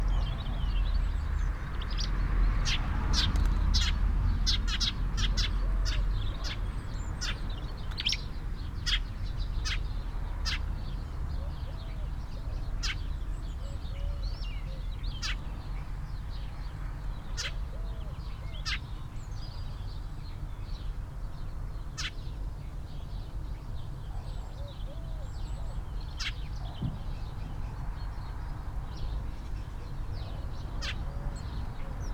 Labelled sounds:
Eurasian Tree Sparrow (Passer montanus)
- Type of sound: call
- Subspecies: montanus
- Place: Ryedale District, (near Helperthorpe) North Yorkshire, England, United Kingdom
- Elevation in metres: 80
- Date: 2022-01-15 07:56